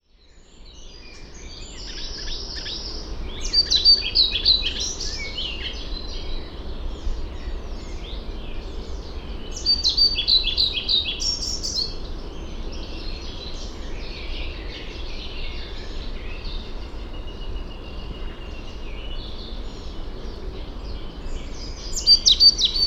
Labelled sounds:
European Pied Flycatcher (Ficedula hypoleuca)
- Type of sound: song
- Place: Svanviken, Nyköping Municipality, Södermanlands län, Sweden
- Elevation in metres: 10
- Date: 2020-05-31 17:00